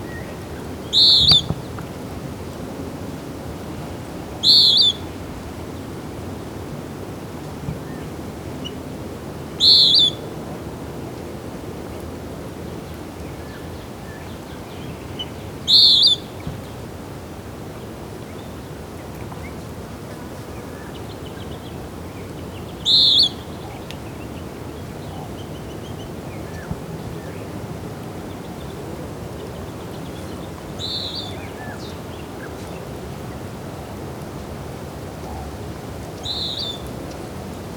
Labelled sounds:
Western Wood Pewee (Contopus sordidulus)
- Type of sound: call
- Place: Parque Estatal Cerro Punhuato, Mexico
- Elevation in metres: 2200
- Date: 2012-04-23 11:30